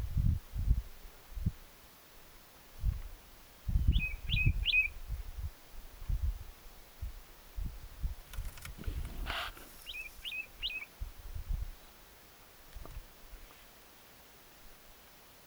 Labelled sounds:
Ashy Tit (Melaniparus cinerascens)
- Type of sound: call